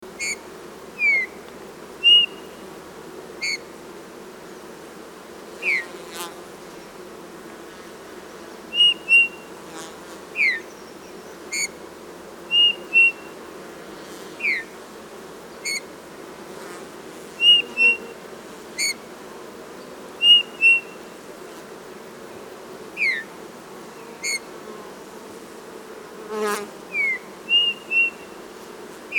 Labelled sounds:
Eurasian Bullfinch (Pyrrhula pyrrhula)
- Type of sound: song
- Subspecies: europaea
- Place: Saint-Pierre-de-Chartreuse, Isère, Auvergne Rhône-Alpes, France
- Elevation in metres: 1400
- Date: 2015-08-06 10:30
- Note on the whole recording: This simple song is uttered by all the birds of this species in this area. So a kind of local dialect probably